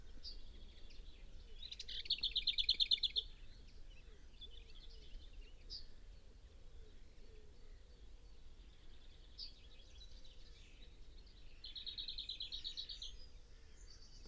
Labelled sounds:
Lesser Whitethroat (Curruca curruca)
- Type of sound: song
- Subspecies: curruca
- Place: Ryedale District (near West Lutton), North Yorkshire, England, United Kingdom
- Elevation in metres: 130
- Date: 2023-05-19 05:41